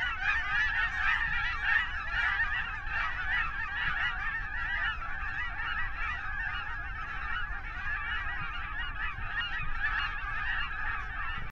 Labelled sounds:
Cackling Goose (Branta hutchinsii)
- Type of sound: flight call